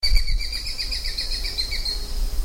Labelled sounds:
Rufous-thighed Hawk (Accipiter erythronemius)
- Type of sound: song
- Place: Nova Veneza, Santa Catarina state, Brazil
- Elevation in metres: 80
- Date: 2014-12-24 09:00